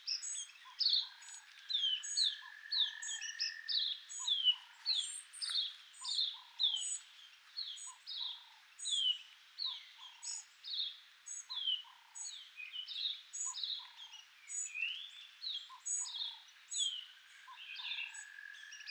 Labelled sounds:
Cape White-eye (Zosterops virens)